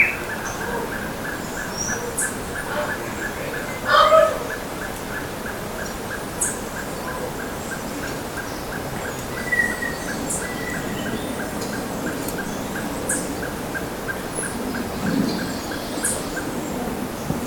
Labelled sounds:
Blackish Tapaculo (Scytalopus latrans)
- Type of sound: song
- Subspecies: latrans
- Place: Parque Natural Chicaque, Cundinamarca, Colombia
- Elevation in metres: 2300
- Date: 2018-07-08 10:42
- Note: Recording amplified and noise reduded